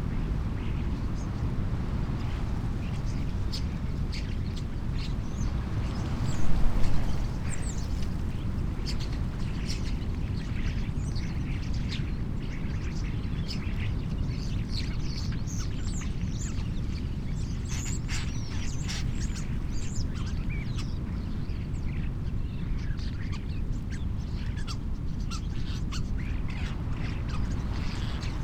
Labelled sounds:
Common Starling (Sturnus vulgaris)